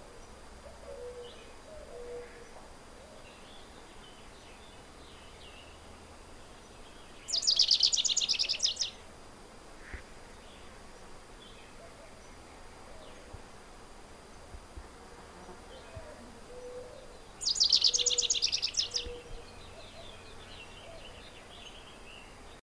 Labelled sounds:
Rufous-crowned Sparrow (Aimophila ruficeps)
- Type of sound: song